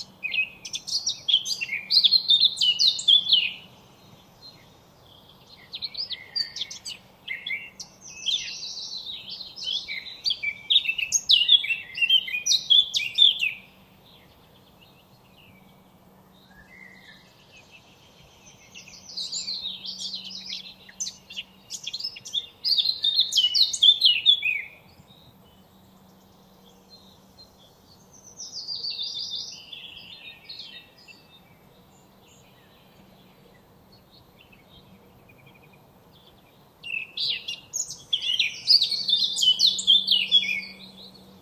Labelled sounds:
Eurasian Blackcap (Sylvia atricapilla)
- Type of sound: song